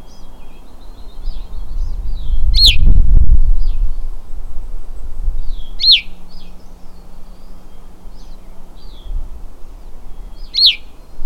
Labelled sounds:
Bicknell's Thrush (Catharus bicknelli)
- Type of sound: call